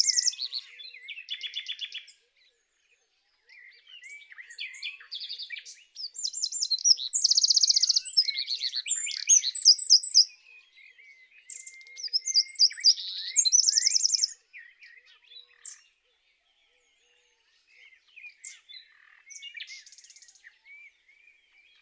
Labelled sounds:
Common Blackbird (Turdus merula)